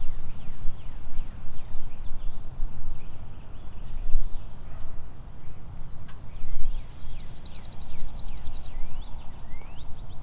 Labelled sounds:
Chipping Sparrow (Spizella passerina)
- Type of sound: song